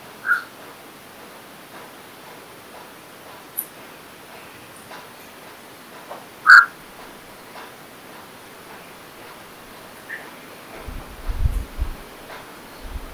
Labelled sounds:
Black-crowned Night Heron (Nycticorax nycticorax)
- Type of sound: flight call